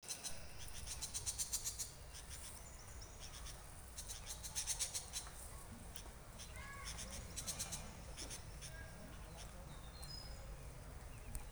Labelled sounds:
Brown Shrike (Lanius cristatus)
- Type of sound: call
- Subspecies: superciliosus
- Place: Xi Shuang Ban Na Dai Zu Zi Zhi Zhou, Yunnan, China
- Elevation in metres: 550
- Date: 2023-01-23 08:56